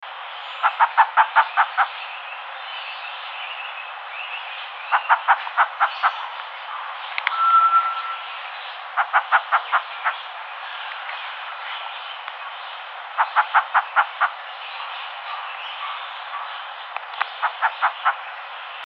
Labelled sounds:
Elegant Trogon (Trogon elegans)
- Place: Santa Rosa National Park, Costa Rica
- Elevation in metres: 300